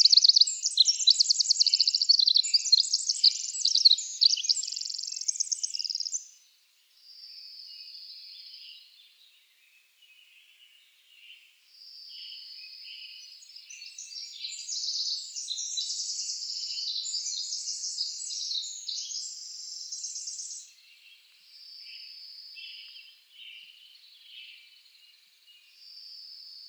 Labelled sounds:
Pacific Wren (Troglodytes pacificus)
- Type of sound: song